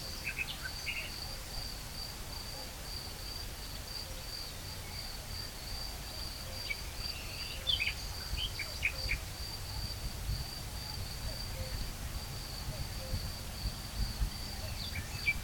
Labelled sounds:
Common Cuckoo (Cuculus canorus)
- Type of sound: song